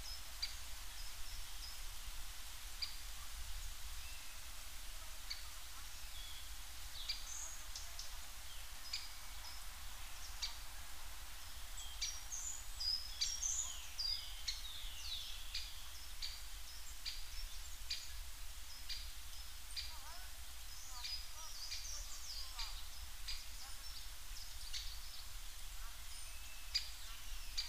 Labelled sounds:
Great Spotted Woodpecker (Dendrocopos major)
- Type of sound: call